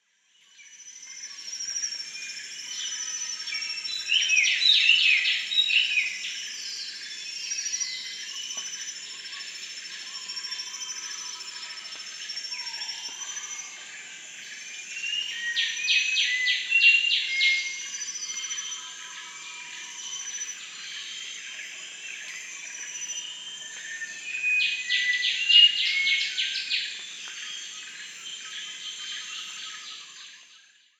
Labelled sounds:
Sooty-capped Babbler (Malacopteron affine)
- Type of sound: song
- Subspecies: phoeniceum
- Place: Lambir Hills National Park, Sarawak, Malaysia
- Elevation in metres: 170
- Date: 2015-07-15 07:00
- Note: Two song types in this cut